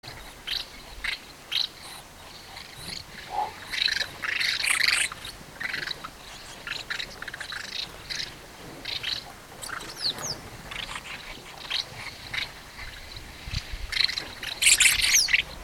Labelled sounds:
Common House Martin (Delichon urbicum)
- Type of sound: alarm call, call, flight call
- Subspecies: lagopodum
- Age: adult, juvenile
- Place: Khonuu, Momskiy Natsional'nyy Ulus, Respublika Sakha (Yakutiya), Russian Federation
- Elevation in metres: 200
- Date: 2021-07-23 08:00